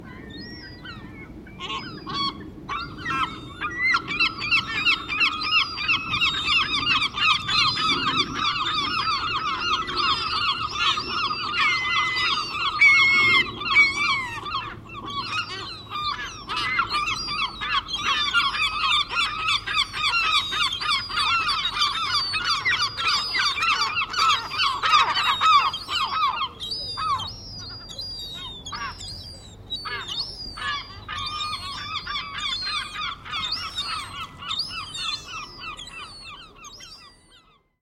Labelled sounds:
European Herring Gull (Larus argentatus)
- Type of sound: begging call, call, flight call
- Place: Barneville-Carteret, Manche, Normandie, France
- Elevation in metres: 0
- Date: 2019-08-12 11:00